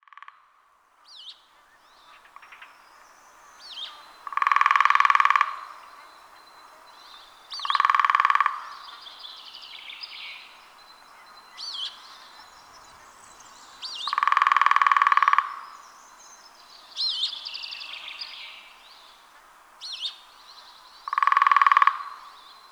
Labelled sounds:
Lesser Spotted Woodpecker (Dryobates minor)
- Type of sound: drumming
- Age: adult
- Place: La Moraña (near Arévalo), Ávila, Castile and León, Spain
- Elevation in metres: 800
- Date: 2021-05-23 12:30
- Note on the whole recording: Bird drumming above a dead Pinus pinaster